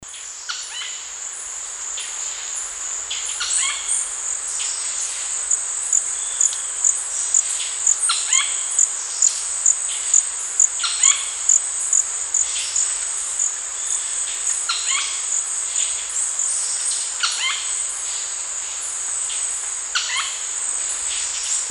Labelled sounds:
Ruddy Spinetail (Synallaxis rutilans)
- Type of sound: song
- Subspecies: dissors
- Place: Fredberg proper approach trail, Sipaliwini, Suriname
- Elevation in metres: 130
- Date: 2019-07-29 12:47